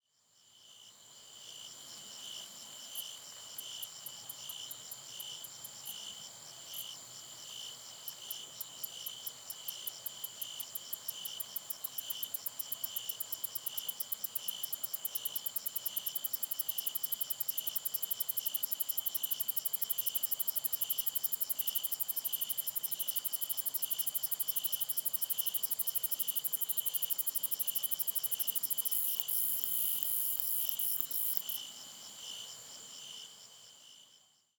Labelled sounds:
Pacific Ducetia (Ducetia japonica)
- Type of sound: calling song
- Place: Jiuduansha Wetland National Nature Reserve, Shanghai, China
- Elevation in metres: 0
- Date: 2023-09-06 23:15